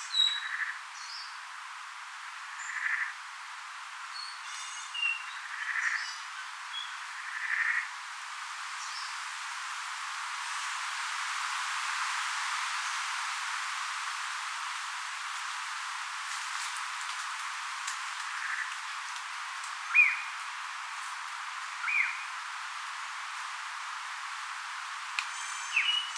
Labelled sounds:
Forest Batis (Batis mixta)
- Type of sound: song